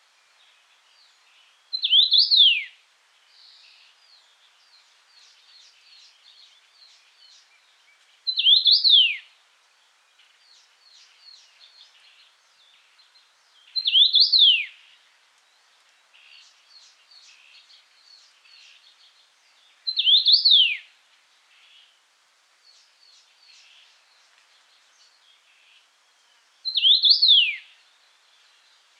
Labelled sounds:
Common Rosefinch (Carpodacus erythrinus)
- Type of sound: song